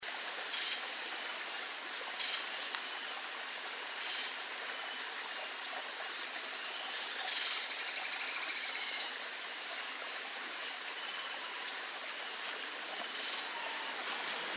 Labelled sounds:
Sharp-tailed Streamcreeper (Lochmias nematura)
- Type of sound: call, song
- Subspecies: sororius
- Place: Libano, Colombia
- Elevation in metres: 1700
- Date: 2010-02-25